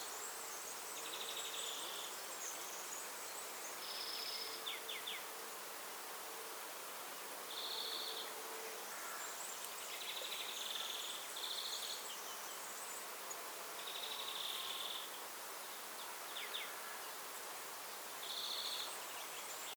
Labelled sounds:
European Greenfinch (Chloris chloris)